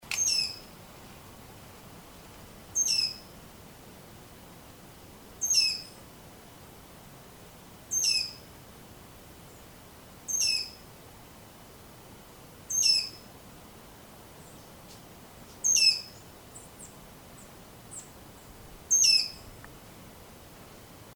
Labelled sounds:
Cundinamarca Antpitta (Grallaria kaestneri)
- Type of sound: song
- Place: Farallones de Medina (Cundinamarca), Colombia
- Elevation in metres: 1900
- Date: 2011-02-06 08:00